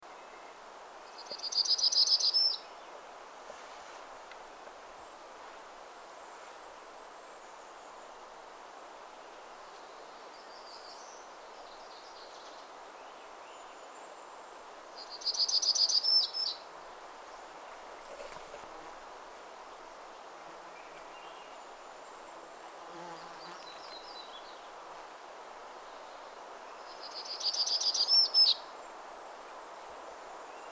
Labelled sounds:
Hermit Warbler (Setophaga occidentalis)
- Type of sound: song
- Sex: male
- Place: Keenes Horse Camp/ Muddy Meadows Area, Skamania County, Washington, United States
- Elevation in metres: 1300
- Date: 2015-06-17 10:54
- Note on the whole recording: There were many hybrid Townsend's x Hermit Warblers in this area, this individual looked more like Hermit